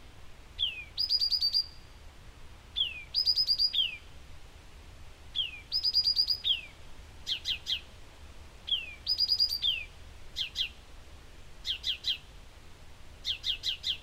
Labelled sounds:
Blyth's Reed Warbler (Acrocephalus dumetorum)
- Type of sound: song